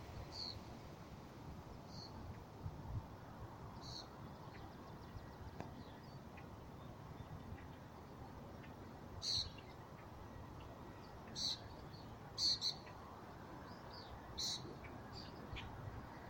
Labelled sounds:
Red-winged Blackbird (Agelaius phoeniceus)
- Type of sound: call, song
- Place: rang des Vingt-Cinq est et PARC DU MONT SAINT-BRUNO (near Saint-Bruno-de-Montarville), La Vallée-du-Richelieu, Québec, Canada
- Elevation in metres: 40
- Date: 2019-07-26 06:25